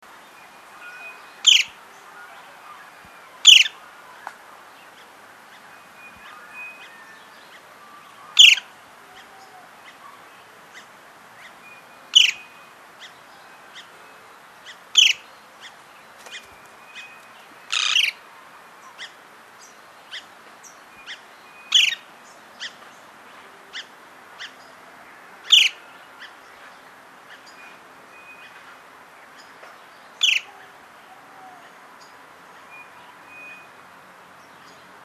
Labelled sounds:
Boat-billed Flycatcher (Megarynchus pitangua)
- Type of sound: song
- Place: Atenas, Costa Rica
- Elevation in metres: 900
- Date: 2002-07-23